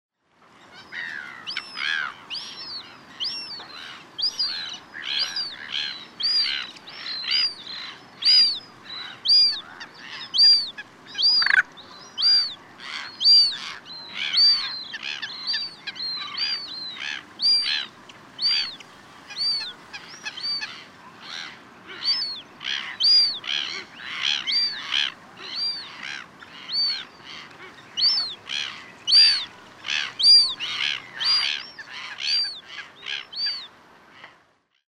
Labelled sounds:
Hartlaub's Gull (Chroicocephalus hartlaubii)
- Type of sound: call
- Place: Paarl Bird Sanctuary, Paarl, Western Cape, South Africa
- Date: 2017-09-16 16:00
- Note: High-pitched notes presumably begging calls. ID certainty 90%